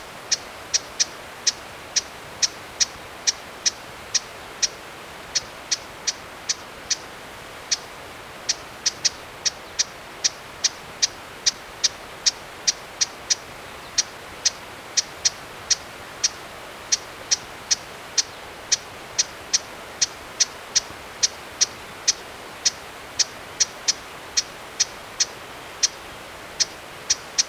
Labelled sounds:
Taiwan Bush Warbler (Locustella alishanensis)
- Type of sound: call
- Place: Taiwan, Chiayi County, Taiwan Province
- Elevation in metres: 2200
- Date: 1983-04-12 14:00
- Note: In dense, reedy bushes along railroad tracks. On steep, open conifer forest slope at 2300m